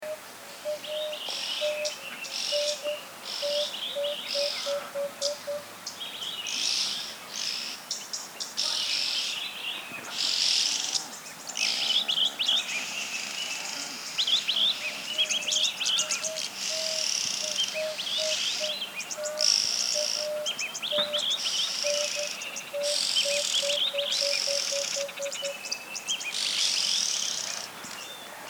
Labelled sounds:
Red-billed Oxpecker (Buphagus erythrorynchus)
- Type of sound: call
- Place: Mjejane Private Game Reserve, Hectorspruit, Mpumalanga, South Africa
- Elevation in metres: 220
- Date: 2017-07-06 08:00
- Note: A small party flying around and perched in a dead tree where they are presumably nesting or roosting. There is a hippo calling in the background too